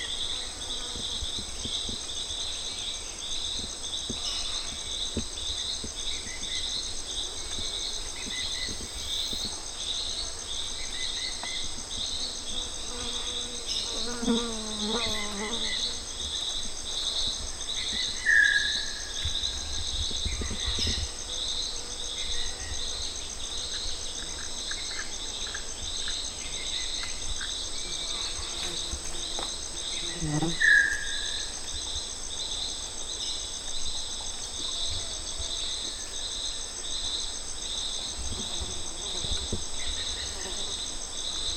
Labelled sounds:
Brown Tinamou (Crypturellus obsoletus)
- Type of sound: call